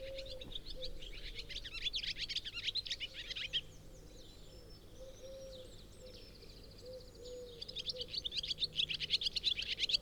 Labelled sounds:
Barn Swallow (Hirundo rustica)
- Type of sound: song
- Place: Ryedale District (near Helperthorpe), North Yorkshire, England, United Kingdom
- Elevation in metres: 80
- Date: 2014-08-04 05:53